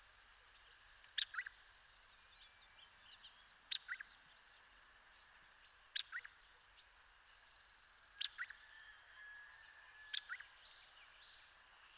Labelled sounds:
Groove-billed Ani (Crotophaga sulcirostris)
- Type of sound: song
- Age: adult
- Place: Tláhuac (near Ciudad de México), Ciudad de México, Mexico
- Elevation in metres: 2200
- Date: 2020-07-24 11:30
- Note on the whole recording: wildtronics mono amplified Tascam Dr05 two birdsflying form schrubs to schrubs.. coming closer